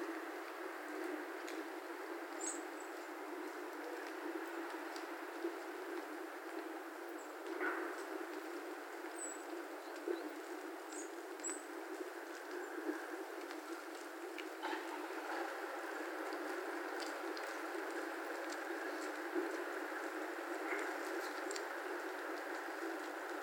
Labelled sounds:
Common Blackbird (Turdus merula)
- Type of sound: call